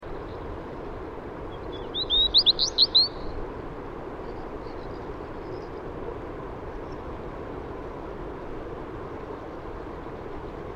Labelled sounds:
Smith's Longspur (Calcarius pictus)
- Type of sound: song
- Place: Dalton Highway n of Brooks range, United States
- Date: 2008-06-13